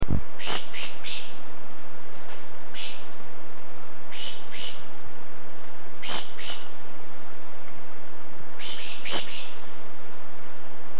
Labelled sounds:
Yellow-legged Thrush (Turdus flavipes)
- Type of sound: call
- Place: Reserva Ecológica de Guapiaçu, RJ, Brazil
- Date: 2007-06-27 10:27